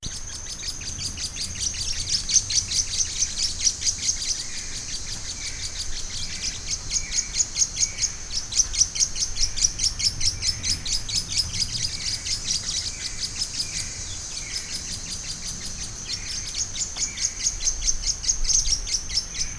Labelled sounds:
Checker-throated Stipplethroat (Epinecrophylla fulviventris)
- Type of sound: song
- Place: Pipeline Road, Soberania National Park, Panama
- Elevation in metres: 70
- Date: 2017-07-03 10:56